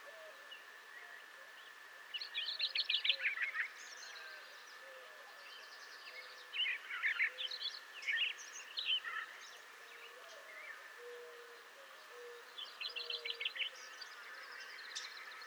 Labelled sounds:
Lincoln's Sparrow (Melospiza lincolnii)